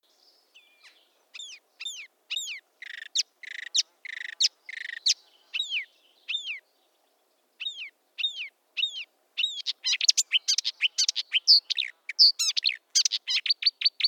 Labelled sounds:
Marsh Warbler (Acrocephalus palustris)
- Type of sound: song
- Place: Brusviken, Gotland, Sweden
- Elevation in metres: 0
- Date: 2015-05-26 06:49
- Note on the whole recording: A good singer with a lot of different mimicry. Moved around between reed and a large bush close to the water. Another recording in XC289513